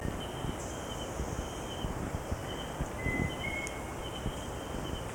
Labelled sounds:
Rufous-breasted Antthrush (Formicarius rufipectus)
- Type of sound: song
- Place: Matamula area, Tachira 1600 -, Venezuela
- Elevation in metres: 1800
- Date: 1996-12-21 17:00